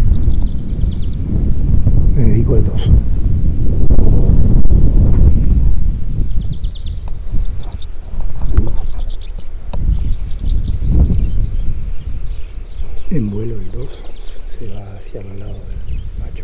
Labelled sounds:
Greater Yellow Finch (Sicalis auriventris)
- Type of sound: song